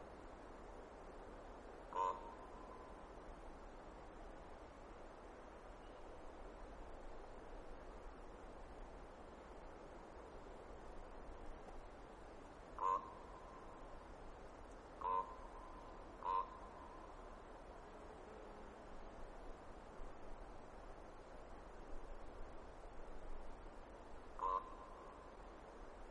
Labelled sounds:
Northern Raven (Corvus corax)
- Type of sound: call